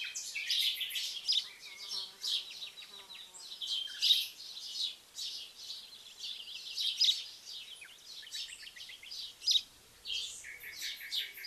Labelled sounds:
House Sparrow (Passer domesticus)